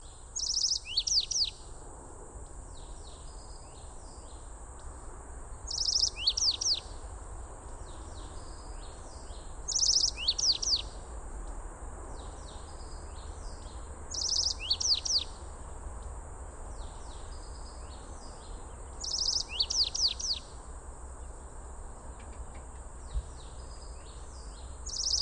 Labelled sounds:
Yellow-eyed Junco (Junco phaeonotus)
- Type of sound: song
- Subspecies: phaeonotus
- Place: La grande Palapa Milpa Alta (near Ciudad de México), Ciudad de México, Mexico
- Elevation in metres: 2900
- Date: 2016-06-26 13:00
- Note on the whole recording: wildtronics mono amplified DR 05 Pine oak forest